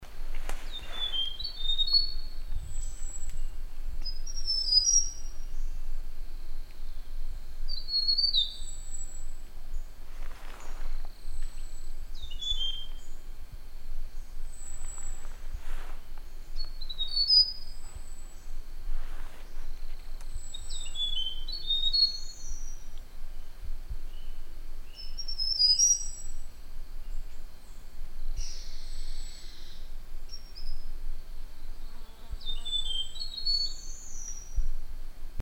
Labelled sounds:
Mountain Tailorbird (Phyllergates cucullatus)
- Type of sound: song
- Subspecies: stentor
- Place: Sulawesi, Lore Lindu, Danau Tambing, Indonesia
- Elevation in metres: 1850
- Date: 2011-08-10 09:50